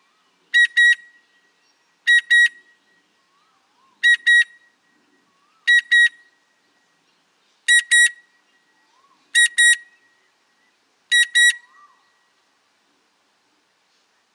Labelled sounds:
Chestnut-winged Cuckoo (Clamator coromandus)